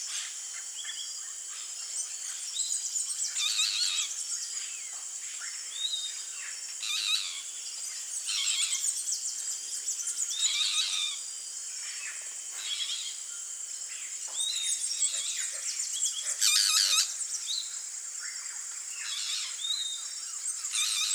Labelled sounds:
Boat-billed Flycatcher (Megarynchus pitangua)